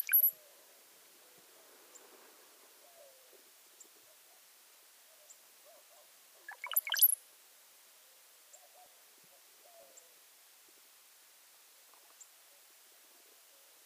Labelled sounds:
Brown-headed Cowbird (Molothrus ater)
- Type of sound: song